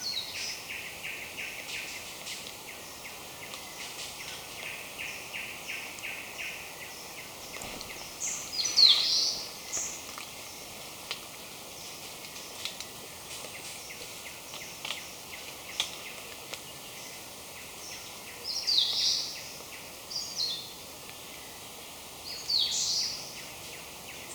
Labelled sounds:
Eastern Crowned Warbler (Phylloscopus coronatus)
- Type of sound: song